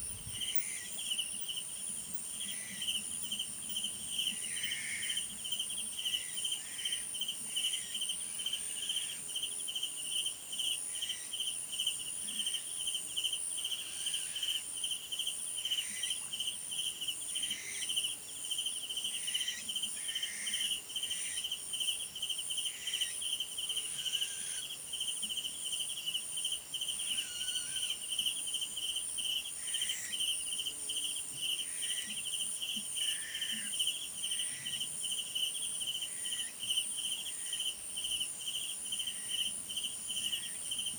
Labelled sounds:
Eastern Barn Owl (Tyto javanica)
- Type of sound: call
- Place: Song Phi Nong, Kaeng Krachan District, Phetchaburi, Thailand
- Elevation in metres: 110
- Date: 2023-11-24 22:29